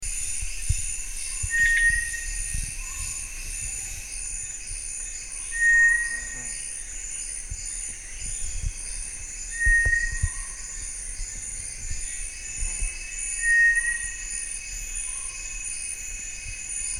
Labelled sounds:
Bartlett's Tinamou (Crypturellus bartletti)
- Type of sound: song
- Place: Madre de Dios, CICRA-Los Amigos Research Station, Peru
- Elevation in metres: 280
- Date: 2014-11-25 16:30
- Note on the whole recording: Intervals shortened